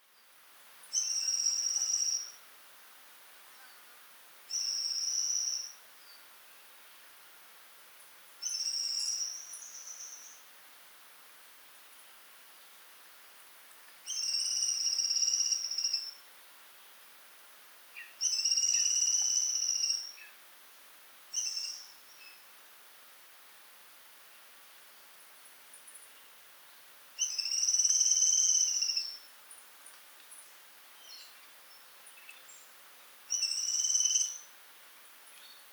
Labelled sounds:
Fork-tailed Sunbird (Aethopyga christinae)
- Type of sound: call
- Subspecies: latouchii
- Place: Ban Na Pe forest, Khamkeuth, Bolikhamsai, Laos
- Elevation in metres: 750
- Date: 2024-01-27 12:30